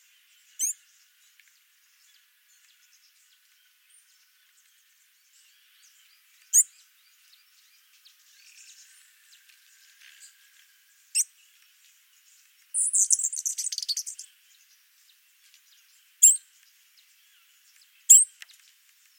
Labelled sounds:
Lacrimose Mountain Tanager (Anisognathus lacrymosus)
- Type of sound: call
- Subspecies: pallididorsalis
- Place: Cesar, Manaure, Serranía del Perijá, arriba de El Cinco, Colombia
- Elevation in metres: 2750
- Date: 2016-12-14 11:30